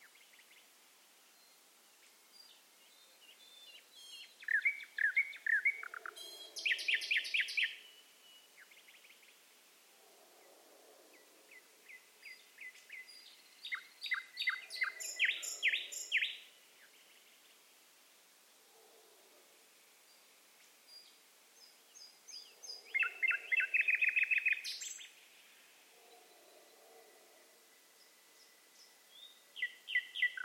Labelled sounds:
Common Nightingale (Luscinia megarhynchos)
- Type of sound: song